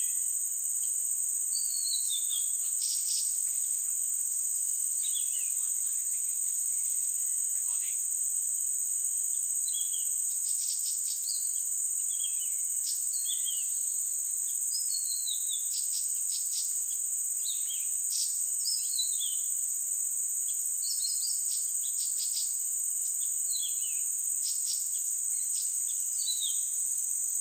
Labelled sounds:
Streaked Bulbul (Ixos malaccensis)